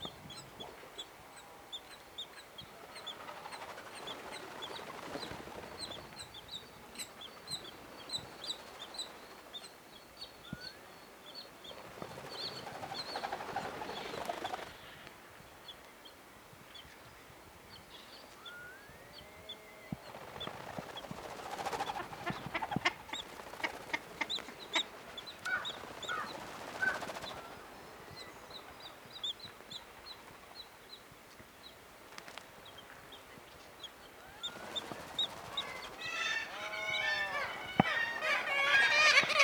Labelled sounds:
Black-legged Kittiwake (Rissa tridactyla)